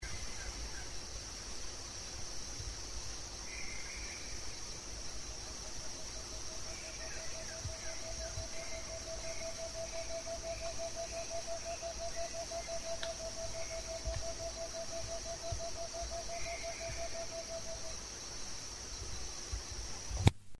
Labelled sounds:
Short-tailed Antthrush (Chamaeza campanisona)
- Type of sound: song
- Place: Apa Apa forest, near Chulumani, Bolivia
- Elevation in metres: 1950
- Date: 2006-04-17 09:00